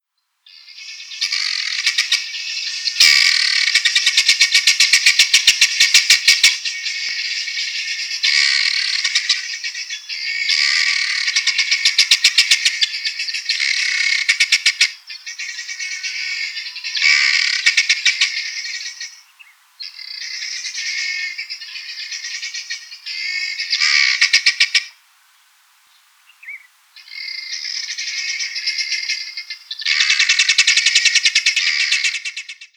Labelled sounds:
Helmeted Guineafowl (Numida meleagris)
- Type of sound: alarm call
- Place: Klerksdorp, Southern DC, North West, South Africa
- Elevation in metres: 1300
- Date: 2019-05-11 16:00
- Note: Group calling while walking through mixed thornveld/grassland